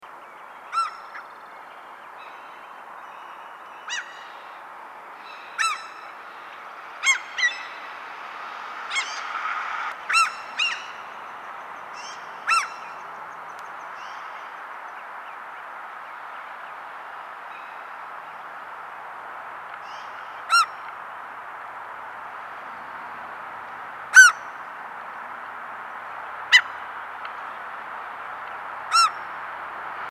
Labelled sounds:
Common Gull (Larus canus)
- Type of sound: call
- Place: Westchester Lagoon, Anchorage, Anchorage, Alaska, United States
- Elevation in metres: 0
- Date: 2015-06-11 06:09